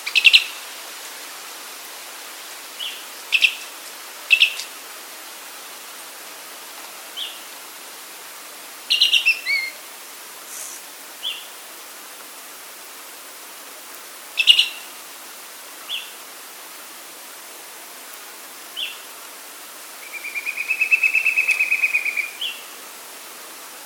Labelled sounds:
Western Fire-eye (Pyriglena maura)